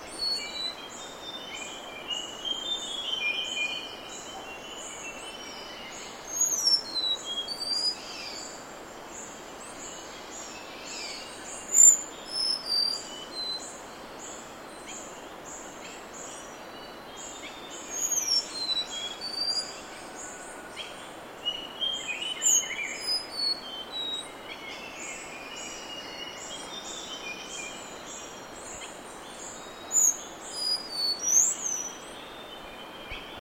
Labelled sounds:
White-throated Jungle Flycatcher (Vauriella albigularis)
- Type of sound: song